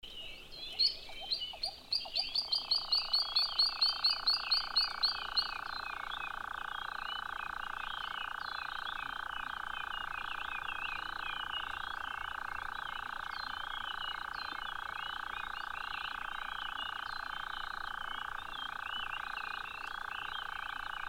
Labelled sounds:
Rufous-cheeked Nightjar (Caprimulgus rufigena)
- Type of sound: call
- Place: Mmabolela Reserve, Limpopo, South Africa
- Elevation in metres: 750
- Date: 2014-11-20 04:30
- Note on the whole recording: Recorded by a waterhole in arid thornveld savannah. I was not present at the time of the recording and was a few kilometres away. Recording has been amplified significantly